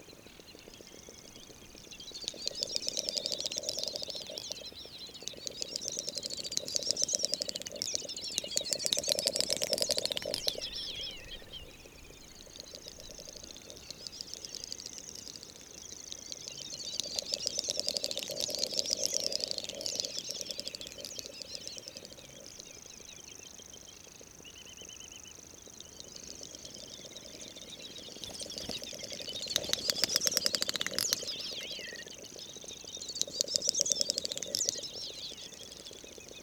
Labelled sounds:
Great Snipe (Gallinago media)
- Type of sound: song